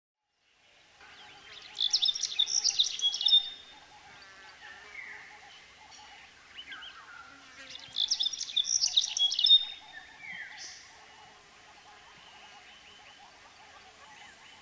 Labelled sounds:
Brown-rumped Bunting (Emberiza affinis)
- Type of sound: song
- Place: Kiang West, Lower River, Gambia
- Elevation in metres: 40
- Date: 2018-06-22 07:30